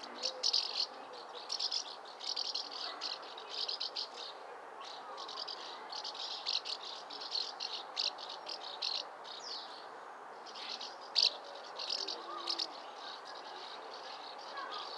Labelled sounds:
Common House Martin (Delichon urbicum)
- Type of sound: flight call